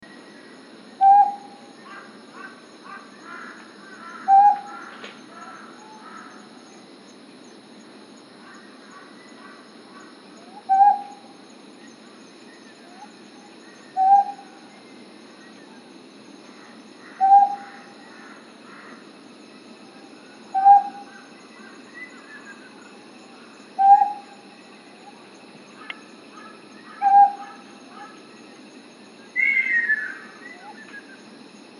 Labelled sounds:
Ryukyu Scops Owl (Otus elegans)
- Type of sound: song
- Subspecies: elegans
- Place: Ishigaki, Okinawa Prefecture, Japan
- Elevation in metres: 90
- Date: 2013-06-12 05:27
- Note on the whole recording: Probably the same individual as on XC156348